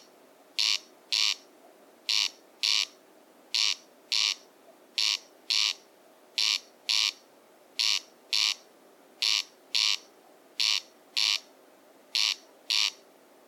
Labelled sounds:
Corn Crake (Crex crex)
- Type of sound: song